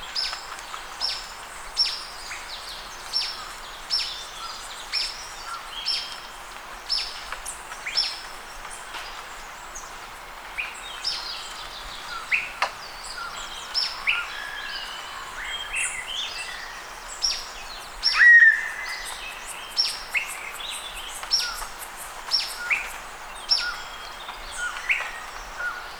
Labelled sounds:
Golden-crowned Flycatcher (Myiodynastes chrysocephalus)
- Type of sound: call
- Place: Napo: 'Cabañas San Isidro', 1-2 km SW Cosanga, Ecuador
- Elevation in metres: 2100
- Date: 2024-03-09 06:19